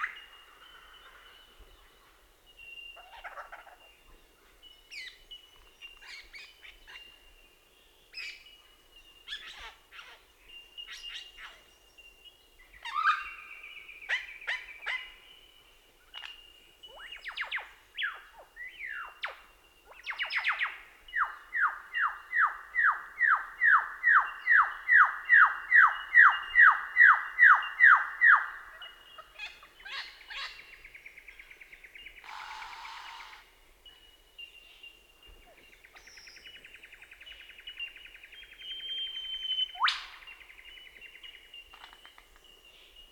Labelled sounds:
Superb Lyrebird (Menura novaehollandiae)
- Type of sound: song